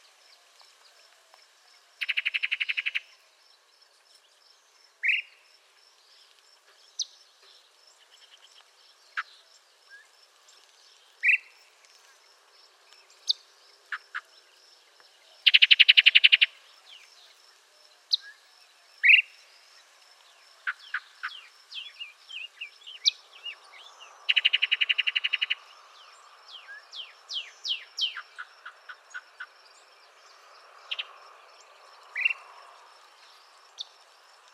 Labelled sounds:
Yellow-breasted Chat (Icteria virens)
- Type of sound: song